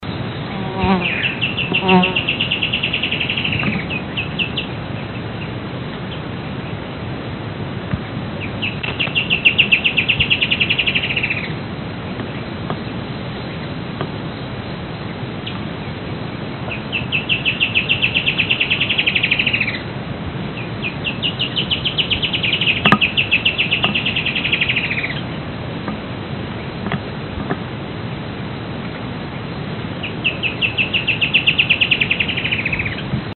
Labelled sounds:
Pygmy Antwren (Myrmotherula brachyura)
- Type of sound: song
- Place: left bank of the Amazon River, Óbidos, Pará state, Brazil
- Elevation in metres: 45
- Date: 2009-01-17 10:30